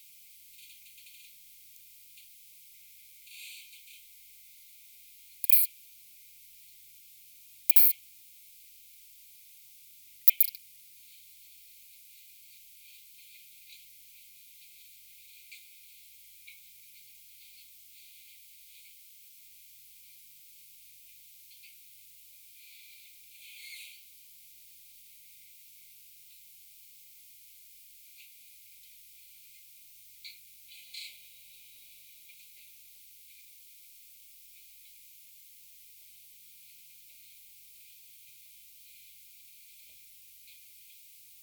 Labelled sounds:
Cyprian Plump Bush-cricket (Isophya mavromoustakisi)
- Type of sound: calling song
- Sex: male
- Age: adult
- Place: Lemesos, Chandria (33° 0' E, 34° 57' N), coll. K.-G. Heller, location: loc_HEL01001, Cyprus
- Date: 2001-05-14
- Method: studio recording
- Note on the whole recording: original filename: ISMV0111.wav, intervals of one to several minutes between songs; Tier adult 10.05.2001, 2 kHz high pass